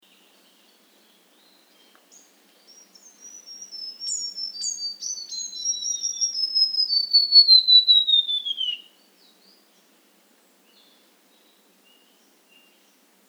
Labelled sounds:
White-rimmed Warbler (Myiothlypis leucoblephara)
- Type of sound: call, song
- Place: Agulhas Negras (Puesto de Avanzada), Planalto, PN Itatiaia, Rio de Janeiro, Brazil
- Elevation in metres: 2100
- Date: 2017-02-08 18:00
- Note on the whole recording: Small flock with four birds vocalizing at dusk. Spontaneous song